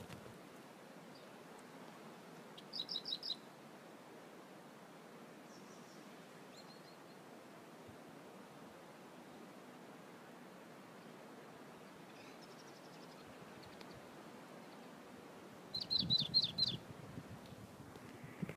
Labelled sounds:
Sulphur-bellied Warbler (Phylloscopus griseolus)
- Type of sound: song
- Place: Gudhjem, Ertholmene, Capital Region of Denmark, Denmark
- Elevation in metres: 10
- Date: 2016-05-30 12:00
- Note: 1st record for the Western Palearctic